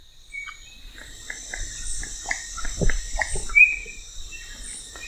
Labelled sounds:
Chestnut Wattle-eye (Platysteira castanea)
- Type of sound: wing snapping
- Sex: male
- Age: adult
- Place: Bekomi, Lekoko, Haut-Ogooue, Gabon
- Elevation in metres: 700
- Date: 2021-05-12 13:30
- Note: Flying in small circles and snapping its wings